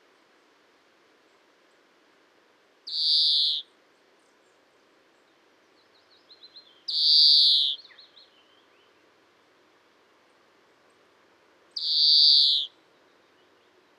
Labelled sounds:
European Greenfinch (Chloris chloris)
- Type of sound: song